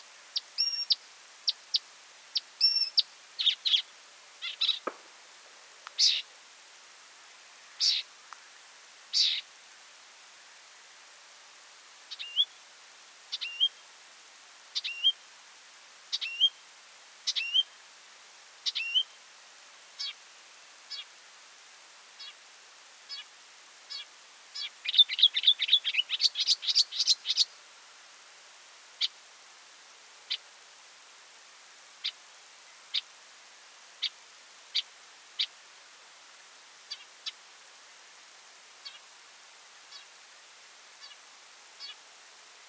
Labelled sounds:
Marsh Warbler (Acrocephalus palustris)
- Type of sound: song